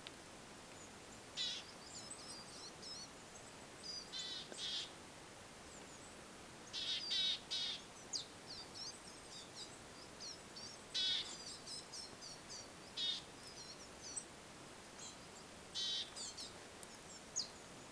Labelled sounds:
Willow Tit (Poecile montanus)
- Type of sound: alarm call